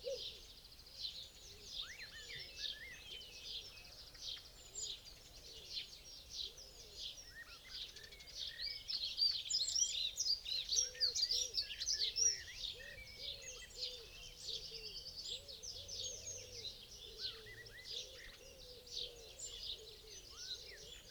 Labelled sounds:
Eurasian Collared Dove (Streptopelia decaocto)
- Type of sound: call